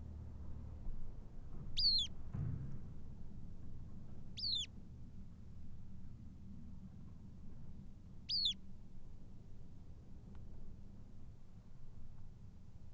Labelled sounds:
Puna Miner (Geositta punensis)